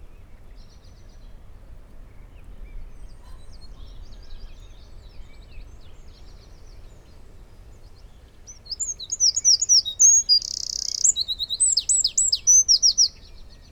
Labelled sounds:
Eurasian Wren (Troglodytes troglodytes)